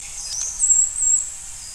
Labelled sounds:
Spot-crowned Woodcreeper (Lepidocolaptes affinis)
- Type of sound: song
- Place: Ocosingo road, Chiapas, Mexico
- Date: 2003-04-13 07:00
- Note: ID certainty 100%. (Archiv. tape 166 side A track 45 seq. B)